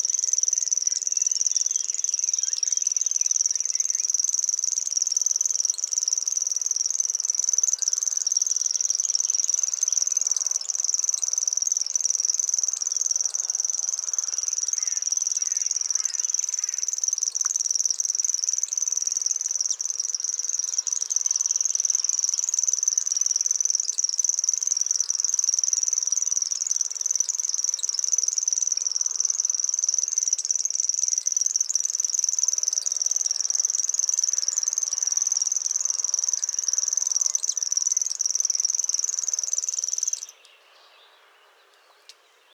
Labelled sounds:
Common Grasshopper Warbler (Locustella naevia)
- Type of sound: song